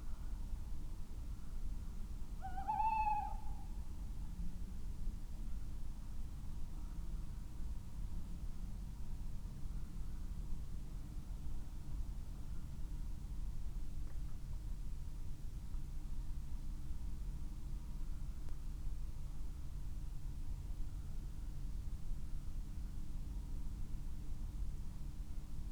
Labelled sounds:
Tawny Owl (Strix aluco)